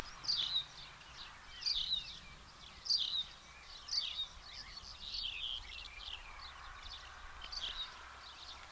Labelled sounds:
Tawny Pipit (Anthus campestris)
- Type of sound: flight call
- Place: Mostar, Hercegovačko-neretvanski kanton, Federacija Bosne i Hercegovine, Bosnia Herzegovina
- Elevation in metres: 750
- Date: 2016-06-26 15:00
- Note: First ever Xeno-Canto recording in Bosnia and Herzegovina